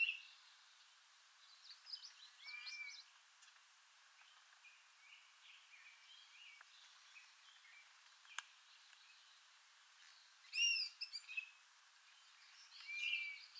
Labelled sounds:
Dusky-capped Flycatcher (Myiarchus tuberculifer)